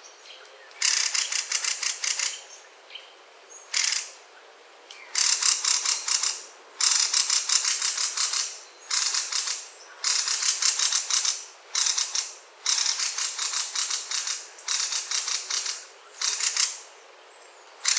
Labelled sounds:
Mistle Thrush (Turdus viscivorus)
- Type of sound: call